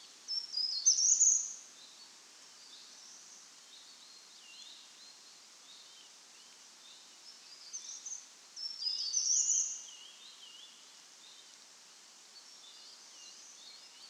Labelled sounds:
Short-toed Treecreeper (Certhia brachydactyla)
- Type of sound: song